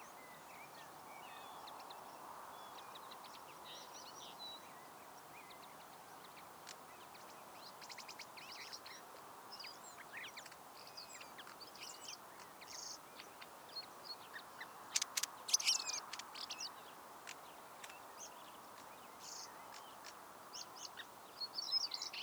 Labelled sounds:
European Stonechat (Saxicola rubicola)